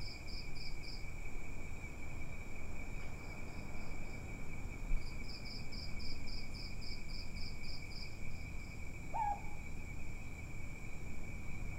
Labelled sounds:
Collared Scops Owl (Otus lettia)
- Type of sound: song